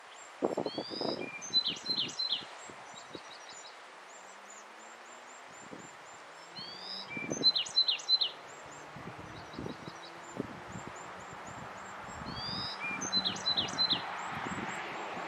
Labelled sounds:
Bewick's Wren (Thryomanes bewickii)
- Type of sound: song
- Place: Swan Lake, Victoria, Canada
- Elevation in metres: 10
- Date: 2022-04-14 16:00